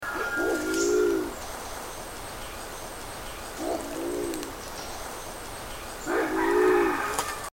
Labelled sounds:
Grey Imperial Pigeon (Ducula pickeringii)
- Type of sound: song
- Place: Palawan; Honda Bay, Pandan Island, Philippines
- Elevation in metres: 5
- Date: 2010-04-23